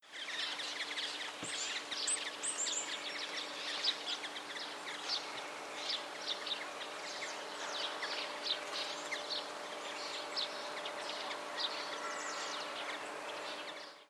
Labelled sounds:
Brambling (Fringilla montifringilla)
- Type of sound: flight call
- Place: Seocheon, Chungcheongnam-do, South Korea
- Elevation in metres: 10
- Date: 2019-11-01 08:30